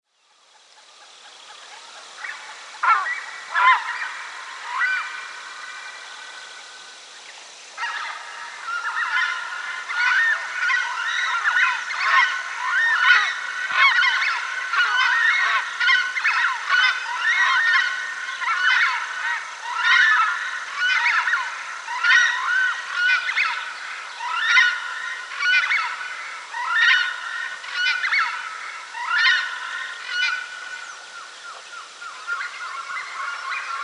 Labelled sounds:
Southern Screamer (Chauna torquata)
- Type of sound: song
- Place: Acambuco, Tartagal, Salta, Argentina
- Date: 2005-01-10